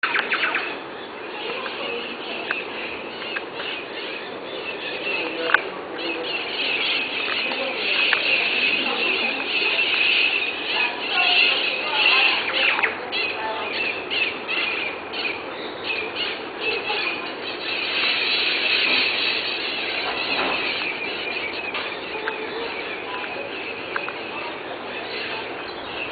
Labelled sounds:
Thrush-like Wren (Campylorhynchus turdinus)
- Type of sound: call
- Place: Villa Tunari, Cochabamba, Bolivia
- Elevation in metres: 280
- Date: 2013-05-11 08:00
- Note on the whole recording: Este ave tiene un sonido cual un juego de consola antiguo, perdonen la extensiva charla con mi amiga que se oye al fondo